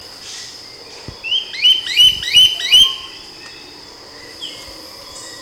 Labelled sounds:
Grey-throated Leaftosser (Sclerurus albigularis)
- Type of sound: song
- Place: Rancho Grande area, Aragua 1200 -, Venezuela
- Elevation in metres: 1400
- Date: 1993-03-19